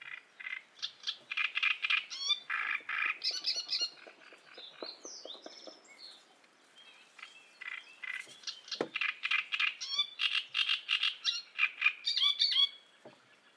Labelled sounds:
Great Reed Warbler (Acrocephalus arundinaceus)
- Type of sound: song